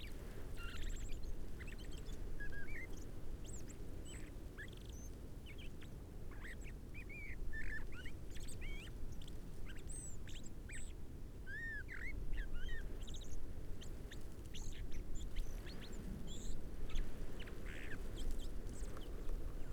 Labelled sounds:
Common Blackbird (Turdus merula)